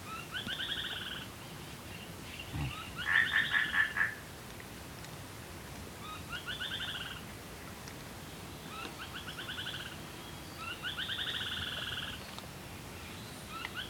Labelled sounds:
Brown-rumped Tapaculo (Scytalopus latebricola)
- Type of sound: call, song, calls and excited song
- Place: Magdalena: San Lorenzo ridge, Sierra Nevada de Santa Marta, Colombia
- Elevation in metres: 2220
- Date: 2007-02-11 08:15